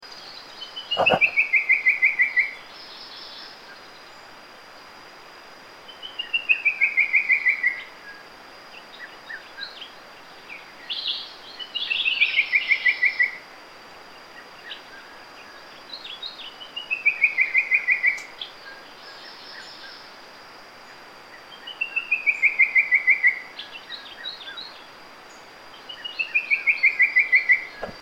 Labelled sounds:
Olive Bushshrike (Chlorophoneus olivaceus)
- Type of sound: song
- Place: Woodbush Forest Reserve, Mopani, Limpopo, South Africa
- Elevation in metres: 1400
- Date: 2019-01-05 06:08